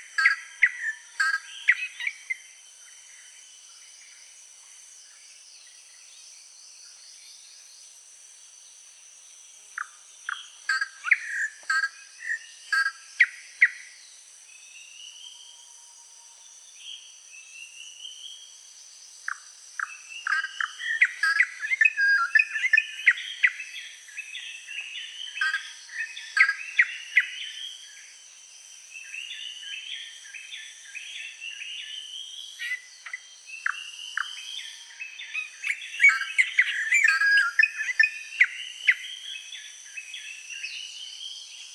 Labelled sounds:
Greater Racket-tailed Drongo (Dicrurus paradiseus)
- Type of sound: call